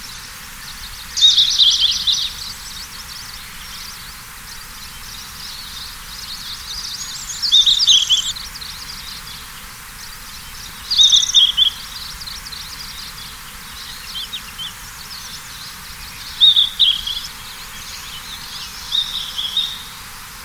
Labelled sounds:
Himalayan Bluetail (Tarsiger rufilatus)
- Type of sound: song
- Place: Gaodianzi, Rilong, Sichuan, China
- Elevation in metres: 3500
- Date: 2015-06-07 08:30